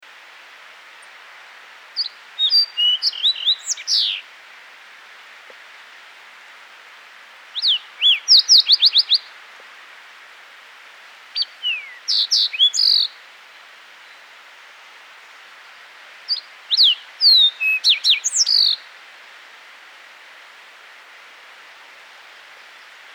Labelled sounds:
Slate-colored Fox Sparrow (Passerella schistacea)
- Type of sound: song
- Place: Yampa River Botanic Park, Routt Co, Colorado, United States
- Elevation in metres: 2100
- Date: 2015-04-25 10:11
- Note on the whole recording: Same individual as XC363143, XC363145